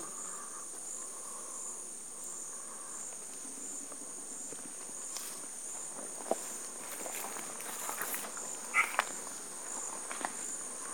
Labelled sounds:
Azure-naped Jay (Cyanocorax heilprini)
- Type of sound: call